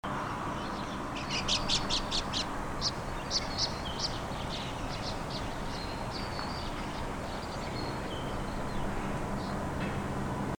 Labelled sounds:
Scaly-feathered Weaver (Sporopipes squamifrons)
- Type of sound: call, flight call
- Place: Polytechnic of Nambia, Windhoek, Namibia
- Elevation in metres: 1700
- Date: 2013-10-31 08:21
- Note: High-pass filter for traffic noise. Single call string from a small tree, then takes off. Sound characteristics of the calls while in the tree. Residential area in downtown Windhoek